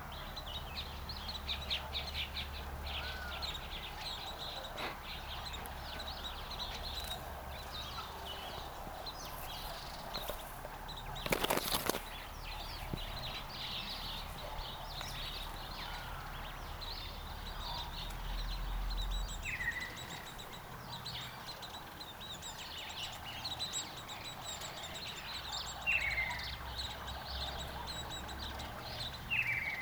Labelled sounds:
Orange River White-eye (Zosterops pallidus)